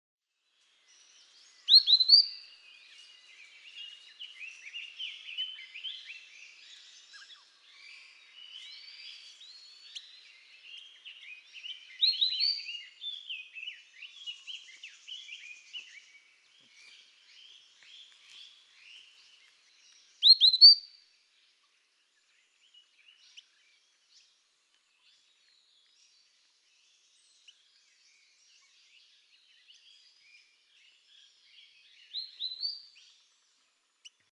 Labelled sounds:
Grey-headed Canary-flycatcher (Culicicapa ceylonensis)
- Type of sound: song
- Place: Sattal, Nainital, Uttarakhand, India
- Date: 2019-04-15 07:00